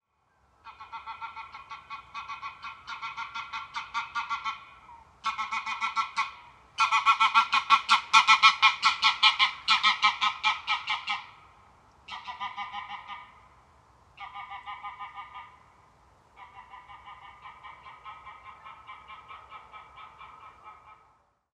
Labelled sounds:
Greylag Goose (Anser anser)
- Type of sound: flight call
- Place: Yttertavle, Umeå, Västerbottens län, Sweden
- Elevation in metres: 10
- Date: 2024-04-17 07:00